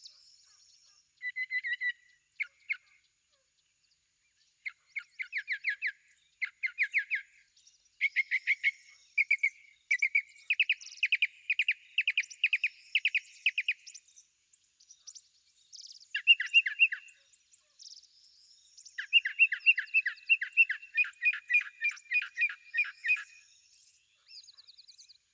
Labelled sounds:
Northern Mockingbird (Mimus polyglottos)
- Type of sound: song